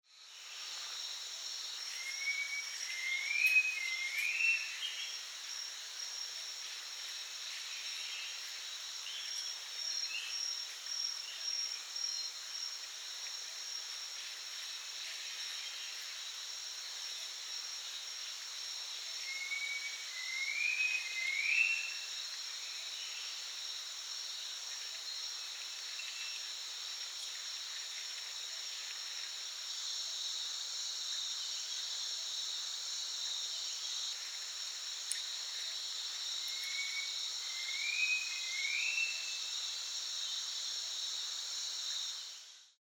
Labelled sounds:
Fraser's Rufous Thrush (Stizorhina fraseri)
- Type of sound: song
- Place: Kirimia, Semuliki National Park, Bundibugyo, Western Region, Uganda
- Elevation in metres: 700
- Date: 2015-03-09 08:24